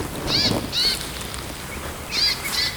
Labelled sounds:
Brambling (Fringilla montifringilla)
- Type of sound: call
- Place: Parc national de forêts (near Richebourg), Haute-Marne, Grand Est, France
- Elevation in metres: 360
- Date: 2022-03-14 09:17